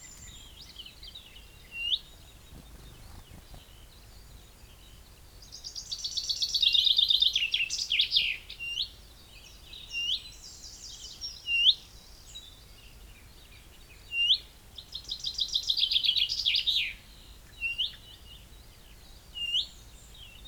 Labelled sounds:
Willow Warbler (Phylloscopus trochilus)
- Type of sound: call